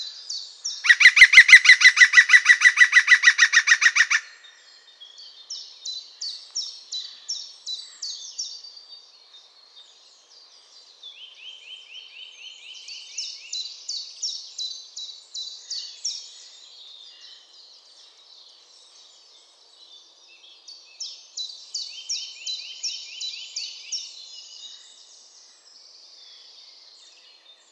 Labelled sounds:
European Green Woodpecker (Picus viridis)
- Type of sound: song
- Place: Ville-d'Avray, Hauts-de-Seine, Île-de-France, France
- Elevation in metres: 120
- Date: 2020-04-04 07:00